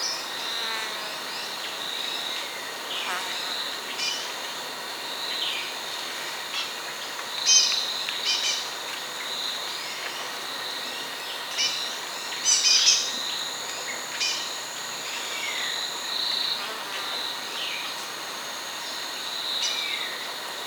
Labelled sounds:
White-bellied Erpornis (Erpornis zantholeuca)